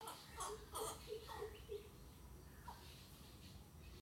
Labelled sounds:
Indian Pond Heron (Ardeola grayii)
- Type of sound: call
- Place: Mallapuzhassery, Pathanamthitta, Kerala, India
- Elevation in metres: 10
- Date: 2017-12-18 08:00
- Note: There were quite a large number of birds foraging. A bird was chased away by another and the one flying away gave out the call